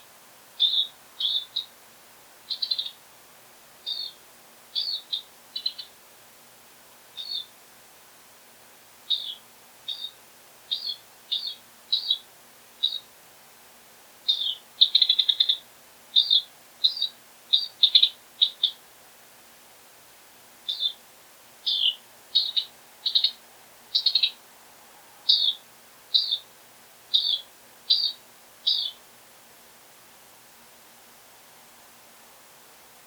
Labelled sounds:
House Wren (Troglodytes aedon)